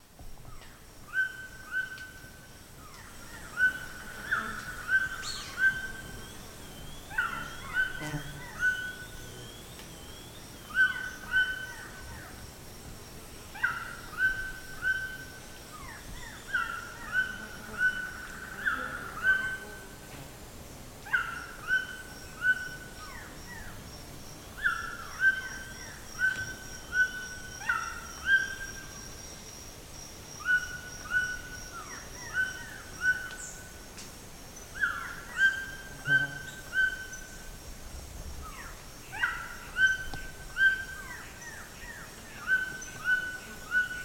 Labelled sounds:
White-throated Toucan (Ramphastos tucanus)
- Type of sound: song
- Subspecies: cuvieri
- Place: Colombia PNN Chiribiquete, Solano, Caquetá, Colombia
- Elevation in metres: 350
- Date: 2001-02-01